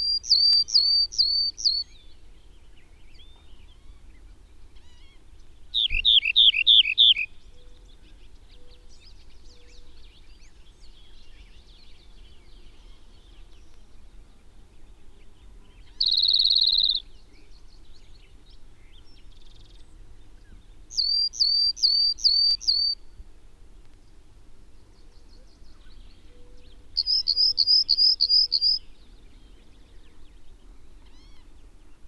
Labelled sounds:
Rock Wren (Salpinctes obsoletus)
- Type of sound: song